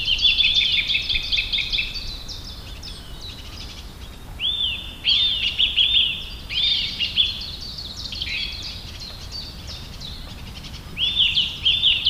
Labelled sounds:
Song Thrush (Turdus philomelos)
- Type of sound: song